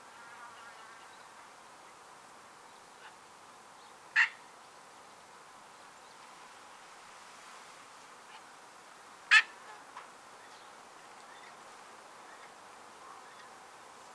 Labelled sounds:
Southern Black Korhaan (Afrotis afra)
- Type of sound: call